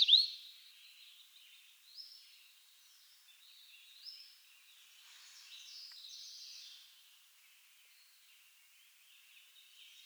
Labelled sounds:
Warbling Vireo (Vireo gilvus)
- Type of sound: song